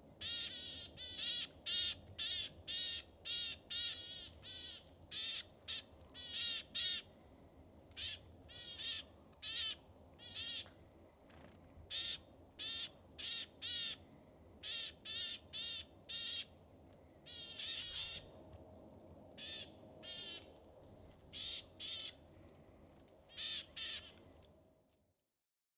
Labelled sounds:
Willow Tit (Poecile montanus)